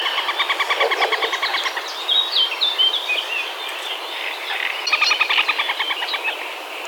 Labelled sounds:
Little Grebe (Tachybaptus ruficollis)
- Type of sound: song
- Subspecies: ruficollis
- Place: Karower Teiche, Berlin, Germany
- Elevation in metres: 50
- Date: 2014-05-29 06:04
- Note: trilling call of probably a single bird (often given also as duett), composed of two separate recordings with one strophe each